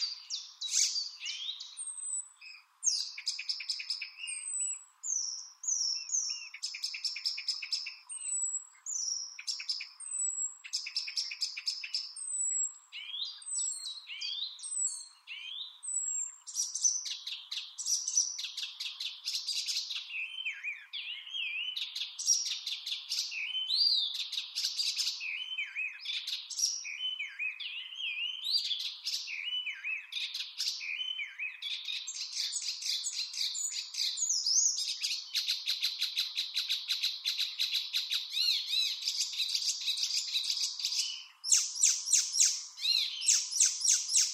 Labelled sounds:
Icterine Warbler (Hippolais icterina)
- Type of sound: song